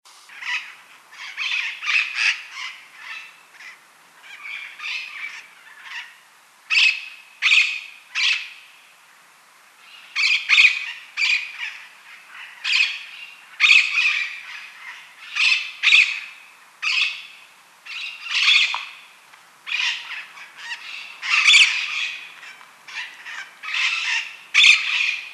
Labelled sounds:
Slender-billed Parakeet (Enicognathus leptorhynchus)
- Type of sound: call perched
- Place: Río Chepu, Isla Grande de Chiloé, Ancud, Llanquihue, Los Lagos, Chile
- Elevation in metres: 60
- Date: 2020-02-28 20:45
- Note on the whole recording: DCB 803-13